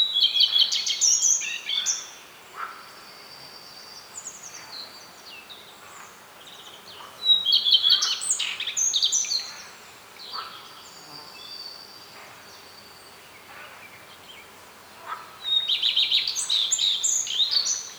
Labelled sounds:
Common Redstart (Phoenicurus phoenicurus)
- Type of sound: song